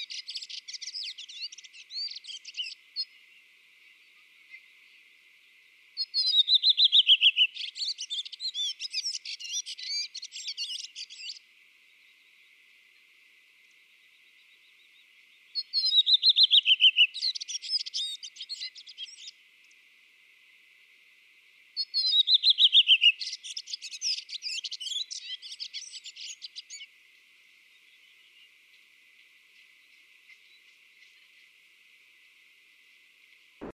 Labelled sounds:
Redwing (Turdus iliacus)
- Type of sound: song